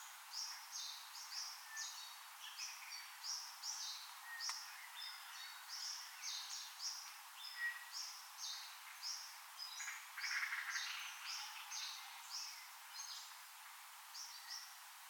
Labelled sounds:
White-tailed Crested Flycatcher (Elminia albonotata)
- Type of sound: call
- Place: Dibililo camp, Mafwemiro forest, Mpwapwa, Dodoma Region, Tanzania
- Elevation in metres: 1972
- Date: 2019-06-11 06:49